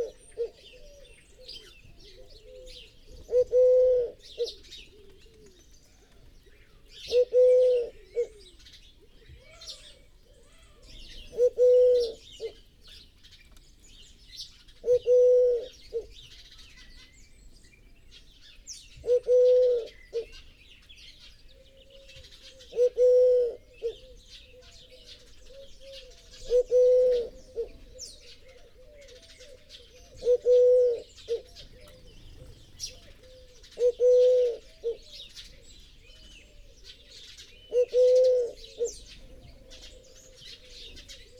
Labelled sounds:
Eurasian Collared Dove (Streptopelia decaocto)
- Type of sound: call